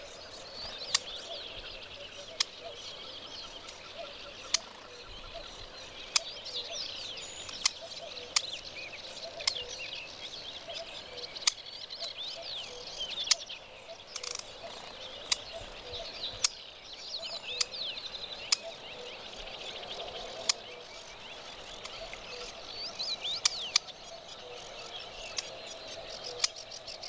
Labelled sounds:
Aquatic Warbler (Acrocephalus paludicola)
- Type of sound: call
- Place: Gmina Trzcianne (near Szorce), Mońki County, Podlaskie Voivodeship, Poland
- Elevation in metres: 100
- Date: 2014-05-31 05:30